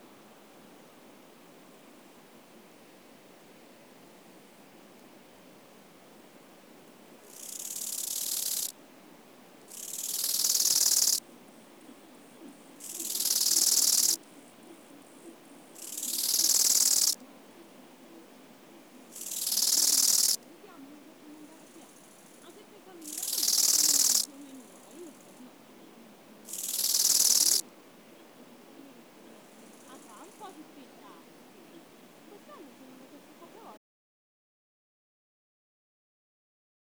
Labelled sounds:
Eisentraut's Bow-winged Grasshopper (Chorthippus eisentrauti)
- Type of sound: calling song